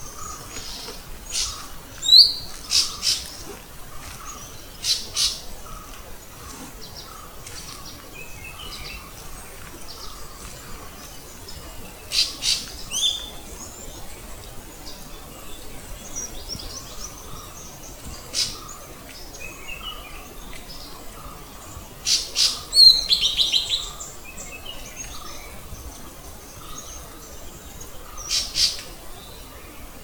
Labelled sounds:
Golden-fronted Leafbird (Chloropsis aurifrons)
- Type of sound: call
- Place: Kakkadampoyil, Malappuram, Kerala, India
- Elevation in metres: 650
- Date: 2015-12-12 11:25